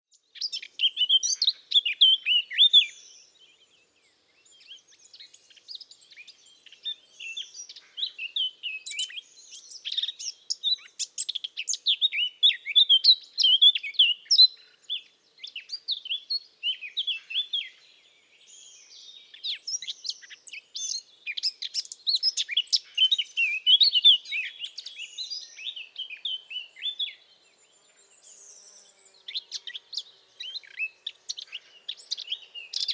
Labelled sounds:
Eurasian Blackcap (Sylvia atricapilla)
- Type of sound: song
- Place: Saint-Jean, Cordes-sur-Ciel, Tarn, Occitanie, France
- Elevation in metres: 220
- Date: 2024-04-13 10:45